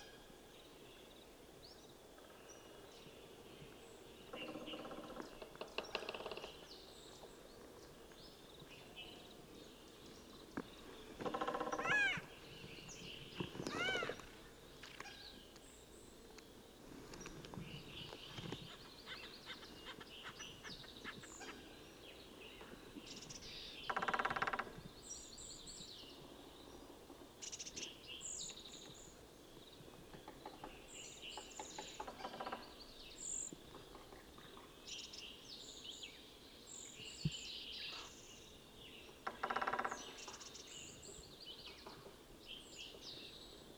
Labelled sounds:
Acorn Woodpecker (Melanerpes formicivorus)